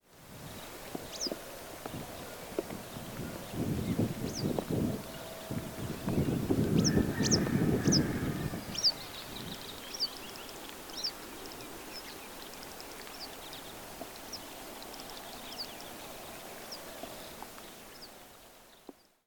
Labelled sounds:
Western Yellow Wagtail (Motacilla flava)
- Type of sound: call
- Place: Salekhard, Priuralsky District, Yamalo-Nenetskiy, Russian Federation
- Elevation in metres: 10
- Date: 2018-06-08 07:00